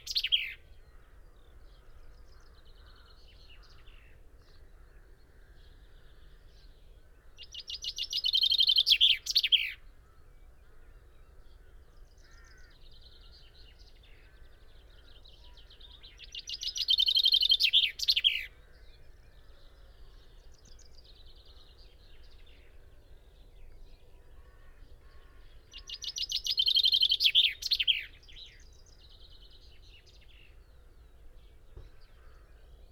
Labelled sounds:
Common Chaffinch (Fringilla coelebs)
- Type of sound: song